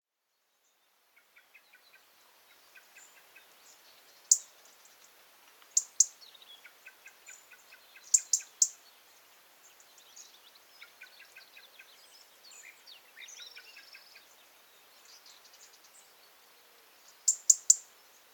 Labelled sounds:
European Robin (Erithacus rubecula)
- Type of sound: call
- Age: adult
- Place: Valle del Guadiato (near Villaviciosa de Córdoba), Córdoba, Andalucía, Spain
- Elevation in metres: 320
- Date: 2023-11-21
- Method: in the hand